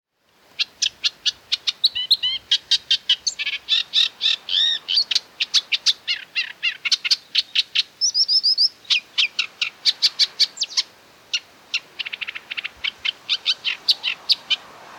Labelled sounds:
African Reed Warbler (Acrocephalus baeticatus)
- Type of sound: song, Including mimicry
- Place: Picnic site 5, Soetdoring NR, Free State, South Africa
- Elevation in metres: 1300
- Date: 1991-10-26 08:30